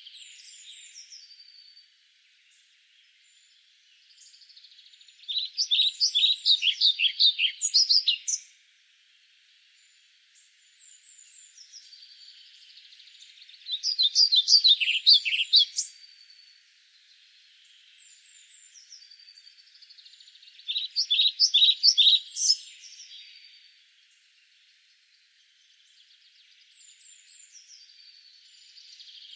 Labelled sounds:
European Pied Flycatcher (Ficedula hypoleuca)
- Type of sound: song